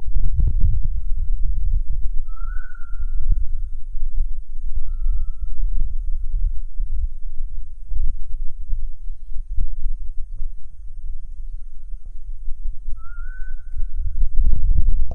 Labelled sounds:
Thicket Tinamou (Crypturellus cinnamomeus)
- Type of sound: call
- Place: Pedro Ernandez Ruiz, Gómez Farías, Tamaulipas, Mexico
- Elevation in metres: 360
- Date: 2023-04-13 18:00